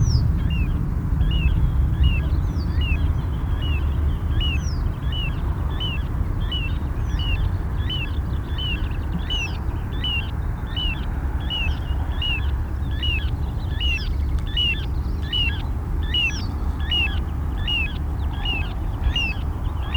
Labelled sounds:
Little Ringed Plover (Charadrius dubius)